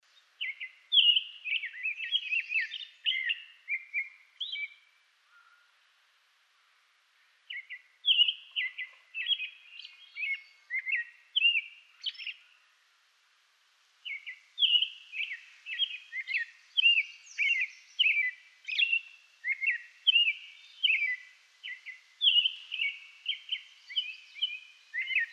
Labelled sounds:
American Robin (Turdus migratorius)
- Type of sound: song
- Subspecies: migratorius
- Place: Beatton Provincial Park, British Columbia, Canada
- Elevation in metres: 700
- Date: 2014-06-17 20:09